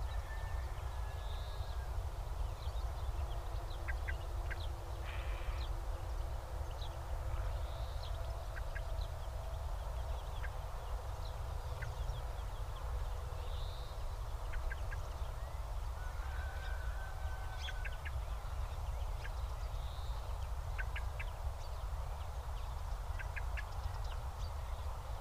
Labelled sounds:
Common Blackbird (Turdus merula)
- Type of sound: call